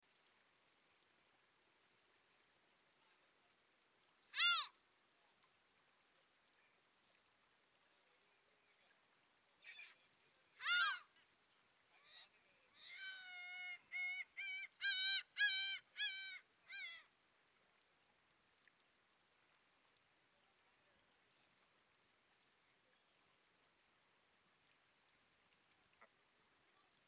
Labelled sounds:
Black-tailed Gull (Larus crassirostris)
- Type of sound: begging call, call
- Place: 碧海金沙, Fengxian, Shanghai, Shanghai, China
- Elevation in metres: 0
- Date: 2023-08-26 07:40